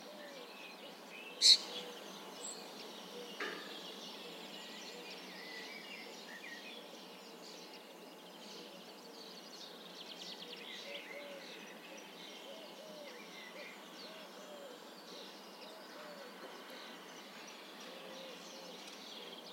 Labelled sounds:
Eurasian Collared Dove (Streptopelia decaocto)